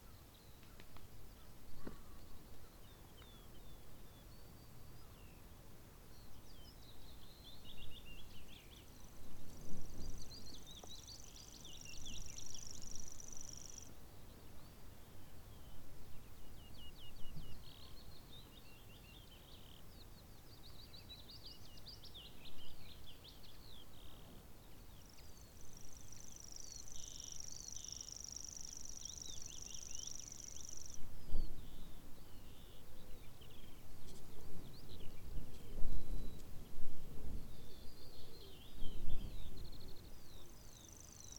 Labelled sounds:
Common Grasshopper Warbler (Locustella naevia)
- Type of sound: song